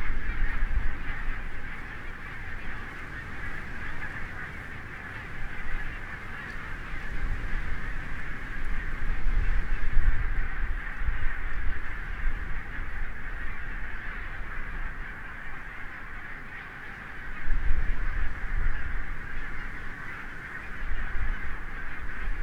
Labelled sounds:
Barnacle Goose (Branta leucopsis)